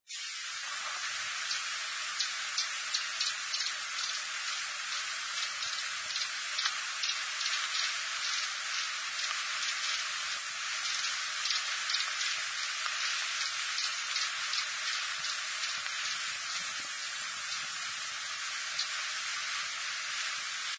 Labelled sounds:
White-bellied Hummingbird (Amazilia chionogaster)
- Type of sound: song
- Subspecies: hypoleuca
- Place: Tarija, Bolivia
- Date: 2005-09-13